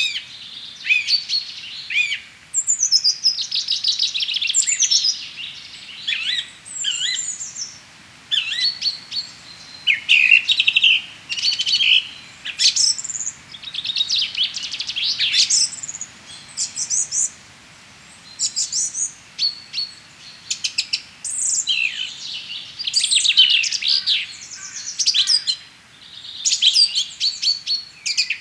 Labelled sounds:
Song Thrush (Turdus philomelos)
- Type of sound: song